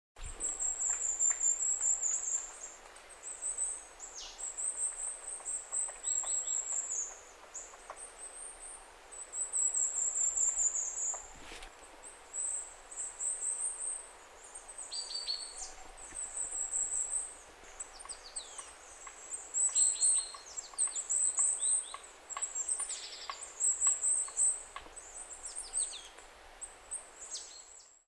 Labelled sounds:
Goldcrest (Regulus regulus)
- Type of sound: call
- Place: Gmina Iłowo-Osada (near Iłowo-Osada), działdowski, warmińsko-mazurskie, Poland
- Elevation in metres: 150
- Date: 2016-09-25 11:30